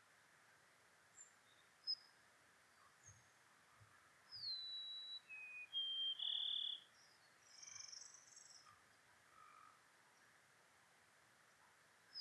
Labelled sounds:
Golden-crowned Sparrow (Zonotrichia atricapilla)
- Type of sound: song